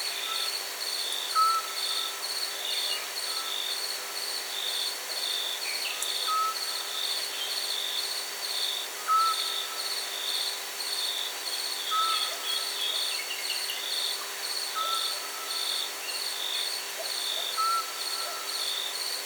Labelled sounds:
Eurasian Scops Owl (Otus scops)
- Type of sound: song